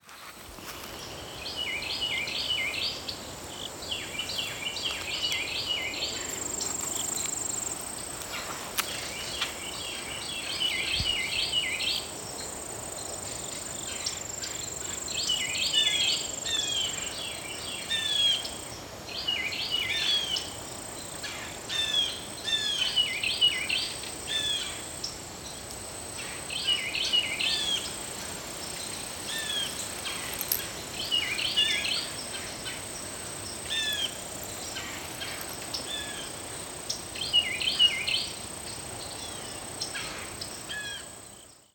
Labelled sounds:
Carolina Wren (Thryothorus ludovicianus)
- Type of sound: song
- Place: Higbee Beach, Cape May, New Jersey, United States
- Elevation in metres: 0
- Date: 2019-10-21 10:05